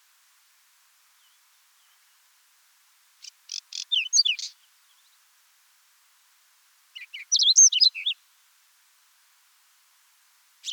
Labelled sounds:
Whinchat (Saxicola rubetra)
- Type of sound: song